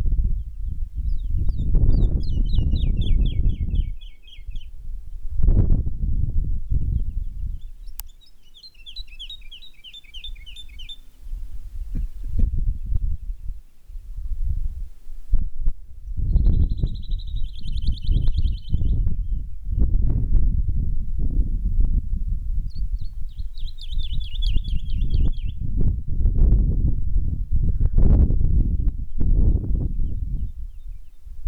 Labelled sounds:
Woodlark (Lullula arborea)
- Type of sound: song